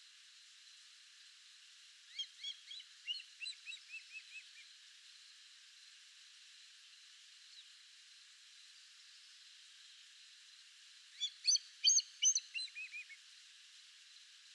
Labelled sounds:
Common Black Hawk (Buteogallus anthracinus)
- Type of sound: call